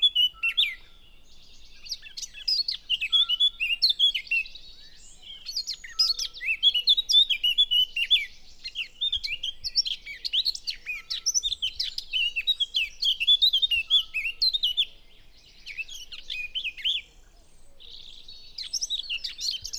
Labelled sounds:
Eurasian Blackcap (Sylvia atricapilla)
- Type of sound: song